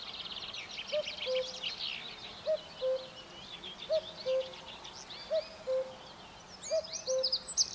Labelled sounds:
Common Cuckoo (Cuculus canorus)
- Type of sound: call
- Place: Osterholz (near Lilienthal), Niedersachsen, Germany
- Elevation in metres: 3
- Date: 2020-06-03 10:30